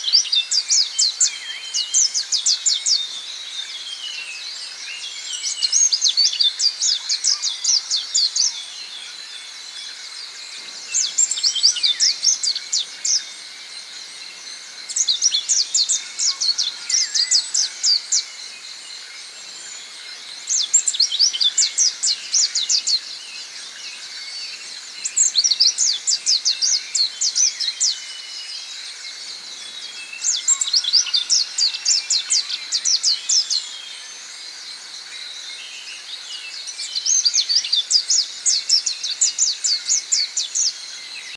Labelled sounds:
Warbling White-eye (Zosterops japonicus)
- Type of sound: dawn song